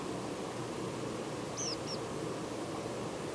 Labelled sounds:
Tree Pipit (Anthus trivialis)
- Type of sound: call, flight call, nocturnal flight call
- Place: Great Britain (near Meppershall), Central Bedfordshire, England, United Kingdom
- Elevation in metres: 70
- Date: 2020-08-04 03:50